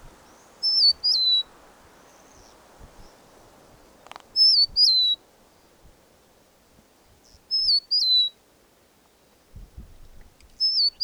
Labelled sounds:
Rufous-naped Lark (Mirafra africana)
- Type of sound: call